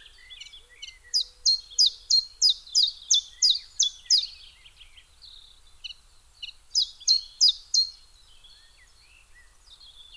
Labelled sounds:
Common Chiffchaff (Phylloscopus collybita)
- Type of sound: song